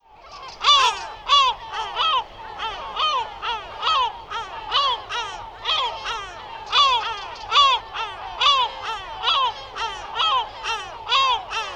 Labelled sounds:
Yellow-legged Gull (Larus michahellis)
- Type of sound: alarm call
- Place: Marseille, Bouches-du-Rhône, Provence-Alpes-Côte d'Azur, France
- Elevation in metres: 60
- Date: 2020-10-06 17:55